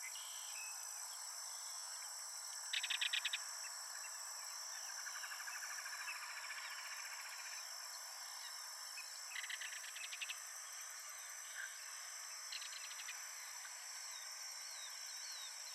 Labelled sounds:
Belted Kingfisher (Megaceryle alcyon)
- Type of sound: flight call